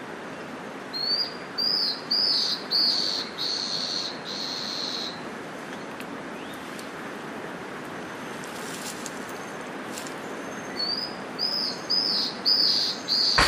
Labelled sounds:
Scaled Antbird (Drymophila squamata)
- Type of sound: song
- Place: Guarujá, Guarujá, São Paulo, Brazil
- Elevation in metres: 70
- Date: 2014-02-07 09:00